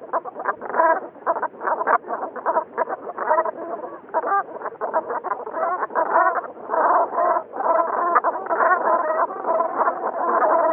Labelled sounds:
Brant Goose (Branta bernicla)